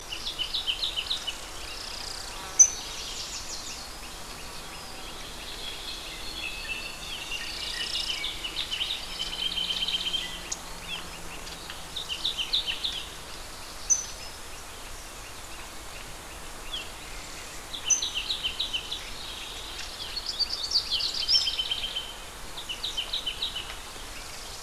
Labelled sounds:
Olive Warbler (Peucedramus taeniatus)
- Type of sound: song
- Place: Barranca Rancho Liebre, Sinaloa, Mexico
- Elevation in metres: 1900
- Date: 2002-04-03 10:30
- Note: ID certainty 90%. (Archiv. tape 145 side B track 42 seq. A)